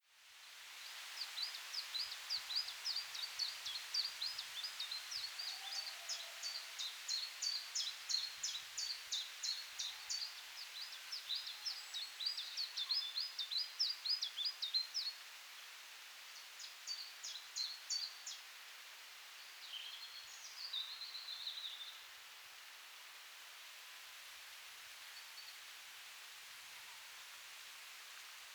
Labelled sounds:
Common Chiffchaff (Phylloscopus collybita)
- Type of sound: song
- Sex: male
- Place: Hel, Puck County, Pomeranian Voivodeship, Poland
- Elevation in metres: 0
- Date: 2021-06-16 20:10
- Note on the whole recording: mixed singer, HP filter 1000Hz, 12 dB